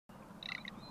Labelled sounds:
Garganey (Spatula querquedula)
- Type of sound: call
- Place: Oder-Spree (near Storkow (Mark)), Brandenburg, Germany
- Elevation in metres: 30
- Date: 2018-04-07 05:12